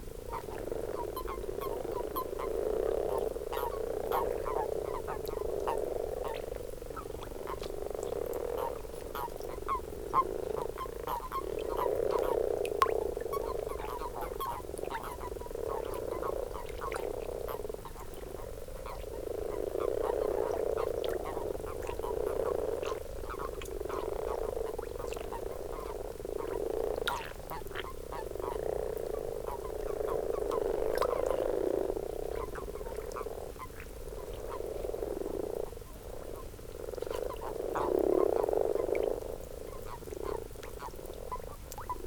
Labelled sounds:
Common Frog (Rana temporaria)
- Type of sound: advertisement call